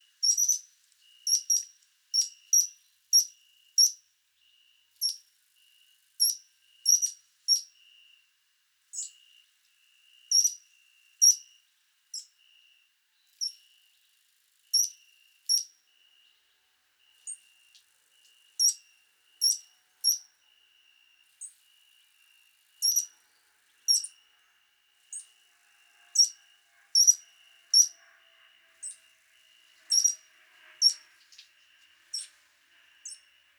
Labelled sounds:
Blue-throated Mountaingem (Lampornis clemenciae)
- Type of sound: call
- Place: Lomas de Bezares Miguel Hidalgo, Ciudad de México, Mexico
- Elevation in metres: 2500
- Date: 2022-07-12 20:41